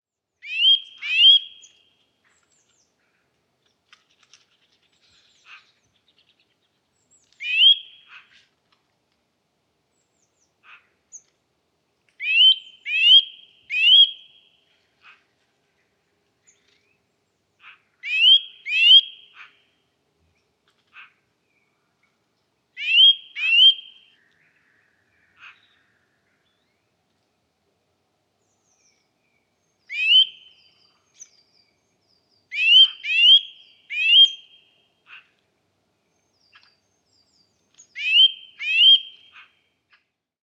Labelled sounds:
Eurasian Nuthatch (Sitta europaea)
- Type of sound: call
- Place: Bådahällan, Umeå Municipality, Västerbotten County, Sweden
- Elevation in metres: 0
- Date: 2023-04-05 08:00
- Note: SNR 64dB (ISO/ITU)